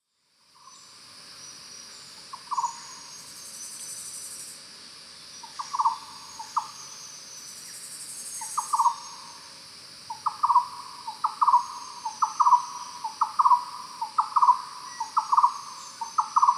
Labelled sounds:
Black-browed Barbet (Psilopogon oorti)
- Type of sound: song
- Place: Fraser's Hill, Pahang, Malaysia
- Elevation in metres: 1200
- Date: 2019-09-12 08:30